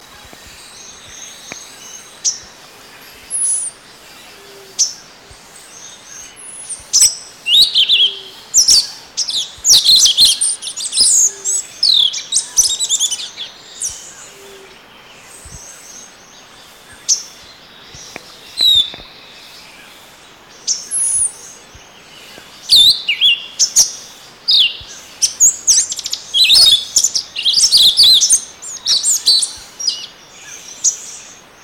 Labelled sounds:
Yellow-legged Thrush (Turdus flavipes)
- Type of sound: song
- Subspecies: venezuelensis
- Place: Yacambu NP, Lara, Venezuela
- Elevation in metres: 1300
- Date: 1993-05-15
- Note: ID certainty 100%. (Archiv. tape 4 side A track 36 seq. A)